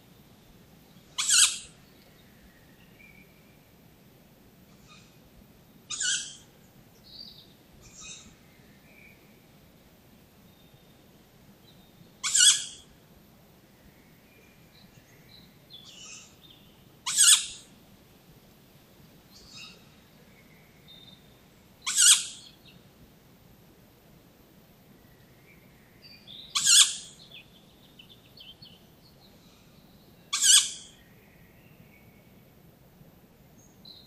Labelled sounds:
Tawny Owl (Strix aluco)
- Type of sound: call